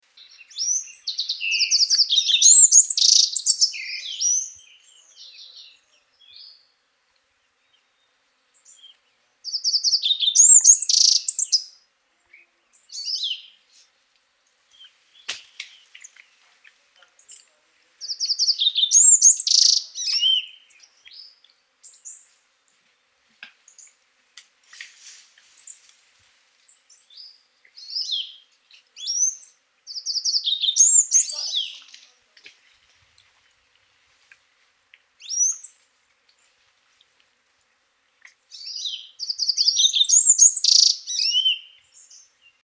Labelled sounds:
Streaky Seedeater (Crithagra striolata)
- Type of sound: song
- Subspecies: striolata
- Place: Harenna Forest, Bale Mnts, Ethiopia
- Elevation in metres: 2400
- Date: 2015-12-16